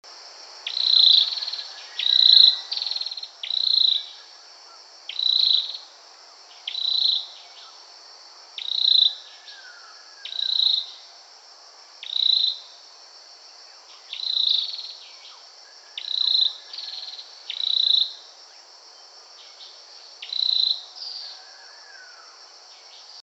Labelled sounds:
Dark-necked Tailorbird (Orthotomus atrogularis)
- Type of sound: song
- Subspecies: major
- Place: Tioman Island, south of Juara Village, Malaysia
- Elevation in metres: 1
- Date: 2013-09-28 08:00